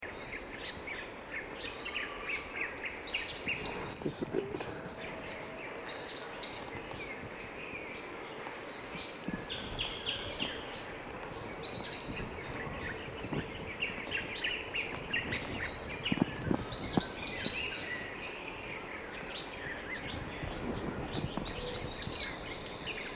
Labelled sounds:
Northern Double-collared Sunbird (Cinnyris reichenowi)
- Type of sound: song
- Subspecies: reichenowi
- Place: Tinderet Forest, Kenya
- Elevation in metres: 2200
- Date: 2016-10-26 08:30